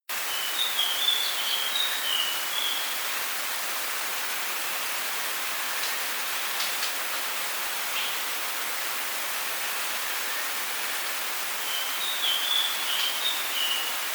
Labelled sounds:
Iringa Akalat (Sheppardia lowei)
- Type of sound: song
- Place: Ndundulu, Udzungwa Mts, Iringa Region, Tanzania
- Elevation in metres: 1720
- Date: 1991-08-02 06:08